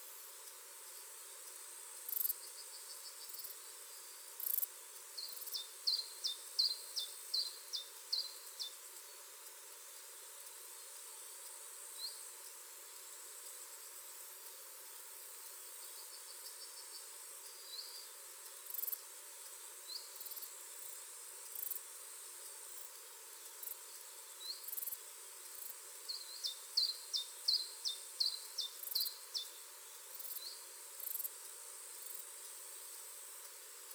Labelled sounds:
Common Chiffchaff (Phylloscopus collybita)